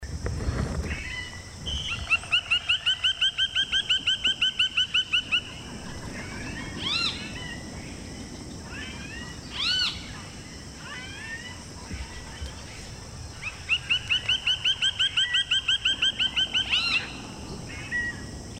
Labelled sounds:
Lineated Woodpecker (Dryocopus lineatus)
- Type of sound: song
- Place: San Francisco, Nayarit, Mexico
- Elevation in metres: 8
- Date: 2014-03-09 08:30
- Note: Shortened intervals between vocalizations, up in a snag